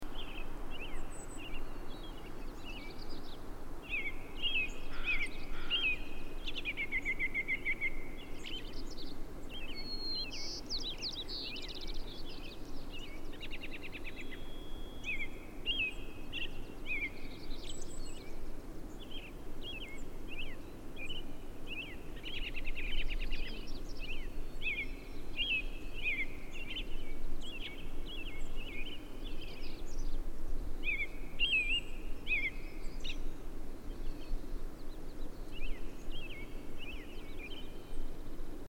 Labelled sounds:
American Robin (Turdus migratorius)
- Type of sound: call, song
- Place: Tofino/Ucluelet Airport, Vancouver Island, British Columbia, Canada
- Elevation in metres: 30
- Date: 2014-05-04 07:30
- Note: Including unusually low-toned call series at 0:06; this was repeated many times over ~5 minutes